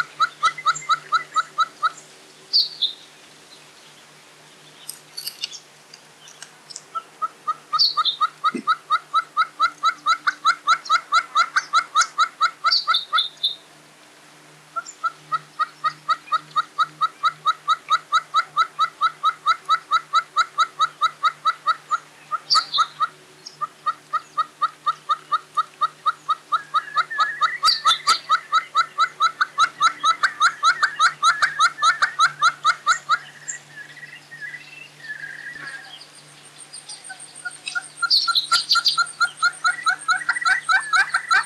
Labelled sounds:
Western Red-billed Hornbill (Tockus kempi)
- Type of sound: song